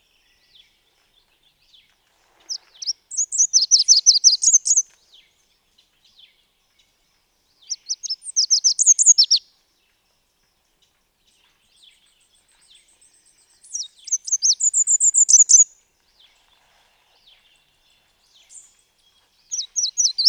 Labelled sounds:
Red Warbler (Cardellina rubra)
- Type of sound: song